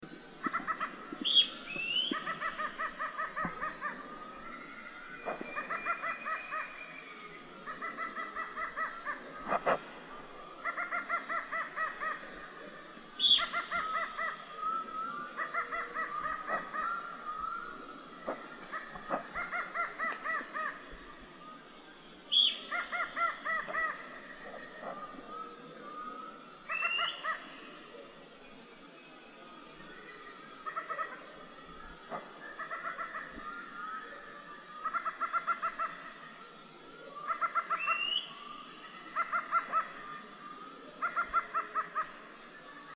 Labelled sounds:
Planalto Slaty Antshrike (Thamnophilus pelzelni)
- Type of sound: call
- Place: Selvíria, Mato Grosso do Sul, Brazil
- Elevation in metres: 360
- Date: 2012-06-30 06:30
- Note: FNJV 29989 - Casa da Floresta